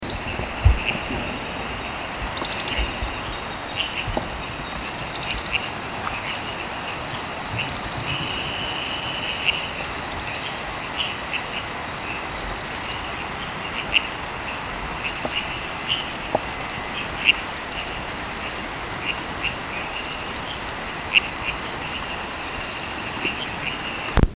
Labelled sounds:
Bukidnon Woodcock (Scolopax bukidnonensis)
- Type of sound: call
- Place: Mount Kitanglad, Bukidnon Province, Mindanao, Philippines
- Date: 1997-04-08
- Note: flight calls during roding